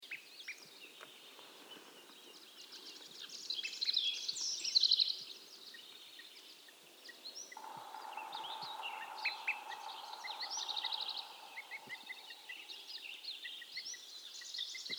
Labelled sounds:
Olive-sided Flycatcher (Contopus cooperi)
- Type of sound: call, song
- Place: Hannagan Meadow region, Greenlee County, Arizona, United States
- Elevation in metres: 2800
- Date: 2019-05-30 05:30